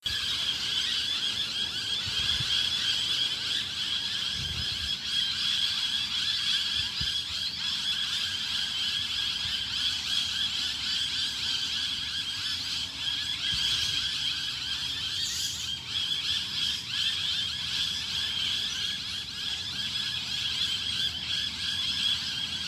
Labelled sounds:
Blue-faced Honeyeater (Entomyzon cyanotis)
- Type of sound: call
- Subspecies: albipennis
- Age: adult
- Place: Buddhist Temple, Berrimah, City of Darwin, Northern Territory, Australia
- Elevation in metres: 30
- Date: 2023-01-14 07:30
- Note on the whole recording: mobbing from large flock of over 30 birds; flock was mobbing something in the water at the base of melaleucas in swamp, possibly a snake; some Little Friarbirds can be heard joining in the mobbing